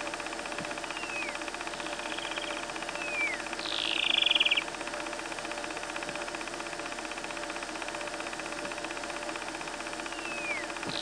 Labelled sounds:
African Rock Pipit (Anthus crenatus)